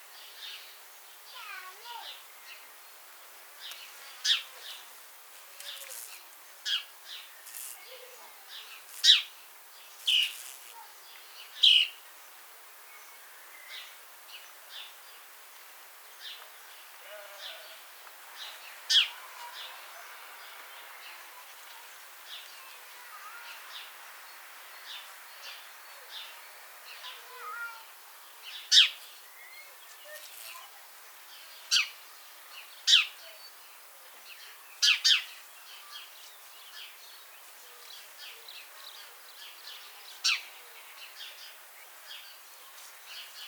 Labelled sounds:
House Sparrow (Passer domesticus)
- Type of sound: call